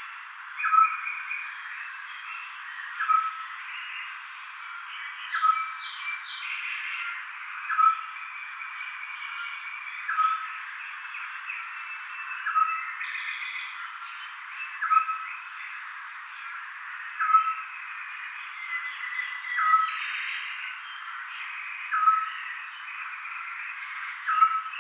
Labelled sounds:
Eurasian Scops Owl (Otus scops)
- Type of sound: song